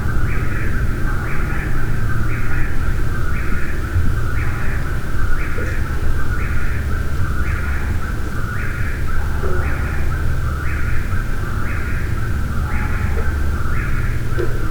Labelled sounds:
Eastern Whip-poor-will (Antrostomus vociferus)